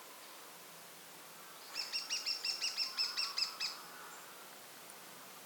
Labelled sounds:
Lesser Spotted Woodpecker (Dryobates minor)
- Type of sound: call
- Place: De Zoom - Kalmthoutse Heide (near Kalmthout), Antwerpen, Vlaanderen, Belgium
- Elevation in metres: 20
- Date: 2019-09-14 00:00